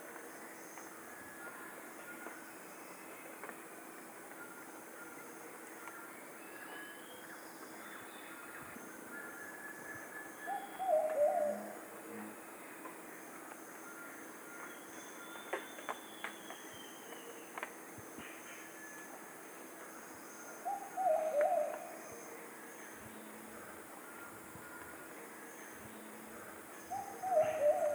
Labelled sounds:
Plumbeous Pigeon (Patagioenas plumbea)
- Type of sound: song